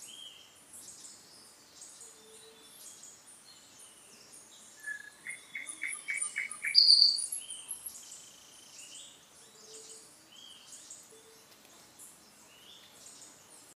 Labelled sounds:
Sepia-brown Wren (Cinnycerthia olivascens)
- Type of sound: song